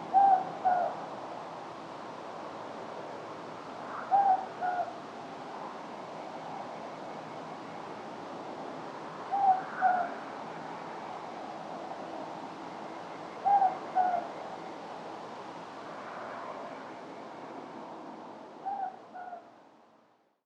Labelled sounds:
Morepork (Ninox novaeseelandiae)
- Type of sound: song